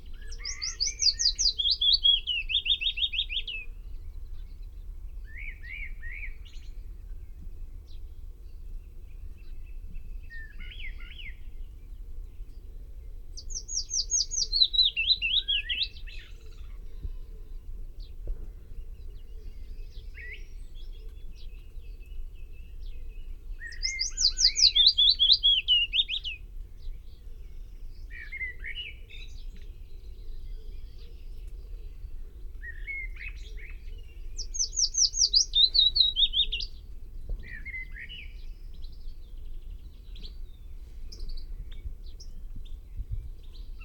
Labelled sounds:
Willow Warbler (Phylloscopus trochilus)
- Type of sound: song